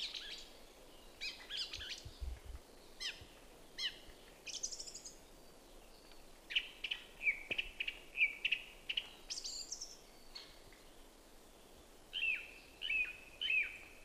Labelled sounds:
Song Thrush (Turdus philomelos)
- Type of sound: song